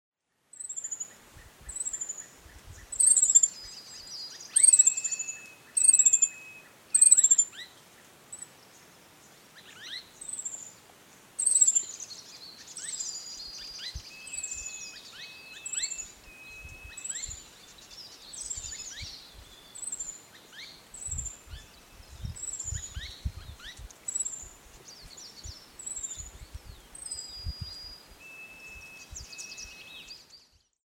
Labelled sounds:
Mountain Wren (Troglodytes solstitialis)
- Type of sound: song
- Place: Finca Cortaderal, Santa Rosa de Cabal, Risaralda, Colombia
- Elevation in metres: 3100
- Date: 2023-08-02 07:30